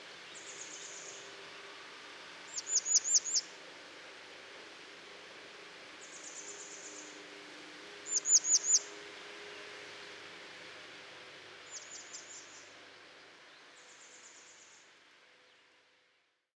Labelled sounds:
Grey Wagtail (Motacilla cinerea)
- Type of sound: song